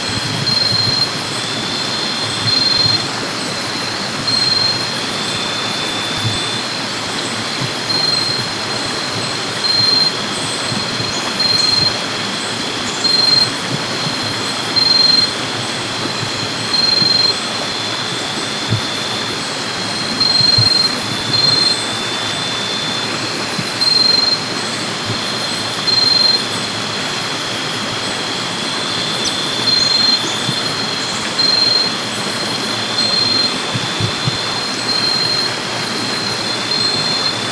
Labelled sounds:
Trellius helverseni
- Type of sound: calling song
- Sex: male
- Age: adult
- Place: Selangor, Ulu Gombak Field Study Centre, 20 km NW Kuala Lumpur, Malaysia
- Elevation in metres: 260
- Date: 1984-04-20
- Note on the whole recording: Filename: gryl8408.wav; tape no.: U37/84g; verschiedene Grillen an Seitenarm des Gombak (waehrend Amalops-Aufnahme)